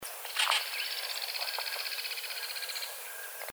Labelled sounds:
Hairy Woodpecker (Leuconotopicus villosus)
- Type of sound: song
- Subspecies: jardinii
- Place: La Cumbre, Cerro San Felipe, Oaxaca, Mexico
- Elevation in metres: 2740
- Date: 2000-03-17 07:30
- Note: Natural rattle (distant) from semi-humid pine-oak forest